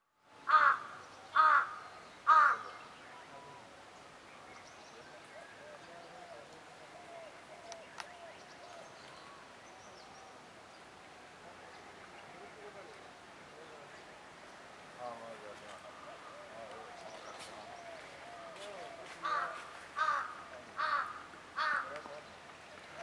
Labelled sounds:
Large-billed Crow (Corvus macrorhynchos)
- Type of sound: song
- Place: Tezpur, Sonitpur, Assam, India
- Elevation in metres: 70
- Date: 2017-01-07 6:56